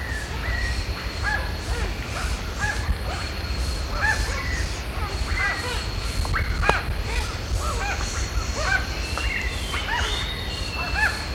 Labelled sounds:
Russet-backed Oropendola (Psarocolius angustifrons)
- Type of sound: call